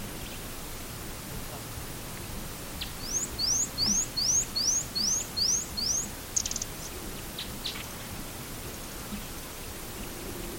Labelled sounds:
Cape Penduline Tit (Anthoscopus minutus)
- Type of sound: call
- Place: Graaff-Reinet (near Kendrew), Western District, Eastern Cape, South Africa
- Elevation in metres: 650
- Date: 2016-04-09 11:00
- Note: Bird seen calling from a small Acacia Karoo tree